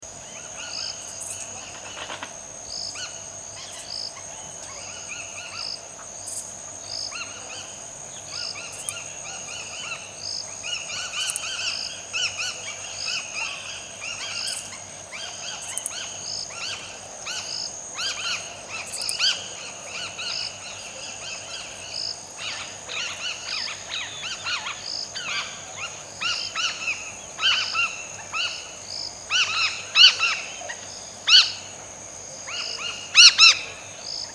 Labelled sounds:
Southern White-crowned Shrike (Eurocephalus anguitimens)
- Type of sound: call
- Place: Hoedspruit, South Africa
- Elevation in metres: 550
- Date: 2020-04-06 18:00